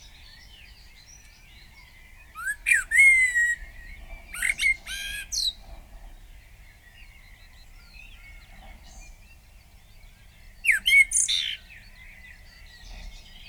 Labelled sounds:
Common Blackbird (Turdus merula)
- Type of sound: song